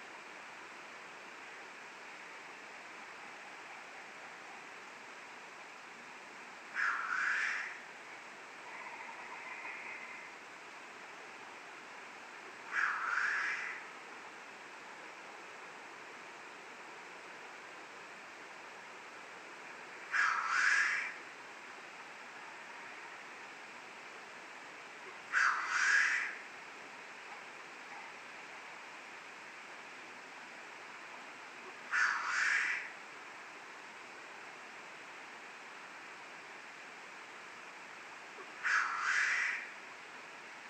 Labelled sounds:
Black Grouse (Lyrurus tetrix)
- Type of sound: song